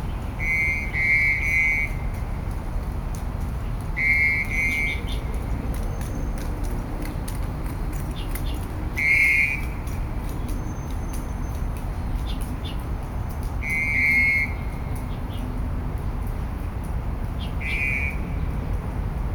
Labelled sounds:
Black-collared Starling (Gracupica nigricollis)
- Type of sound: call